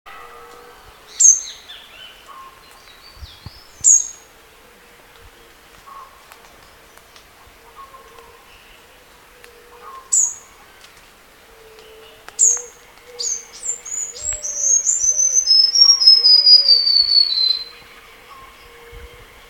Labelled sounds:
White-rimmed Warbler (Myiothlypis leucoblephara)
- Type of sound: song
- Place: Foz do Iguaçu, Foz do Iguaçu, Paraná, Brazil
- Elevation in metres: 180
- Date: 2021-05-08 07:17